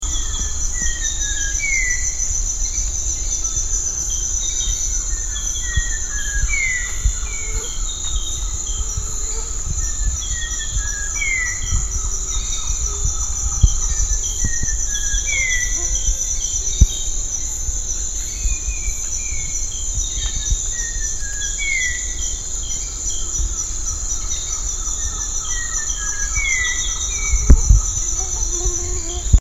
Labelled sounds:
Lawrence's Thrush (Turdus lawrencii)
- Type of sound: song
- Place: Careiro, Amazonas, Brazil
- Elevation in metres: 20
- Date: 2010-06-06 10:00